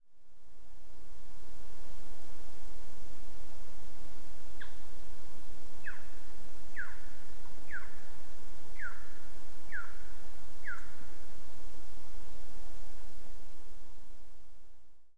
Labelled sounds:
Boreal Owl (Aegolius funereus)
- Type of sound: call, flight call, nocturnal flight call
- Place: Hällögern; Västerbotten, Sweden
- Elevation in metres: 0
- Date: 2022-10-03 02:00